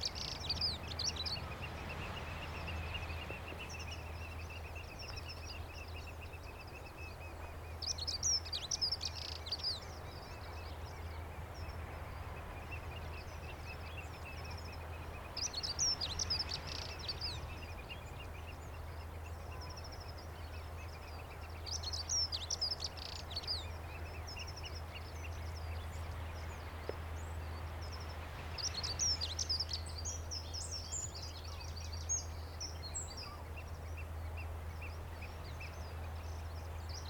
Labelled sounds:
Eurasian Oystercatcher (Haematopus ostralegus)
- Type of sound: call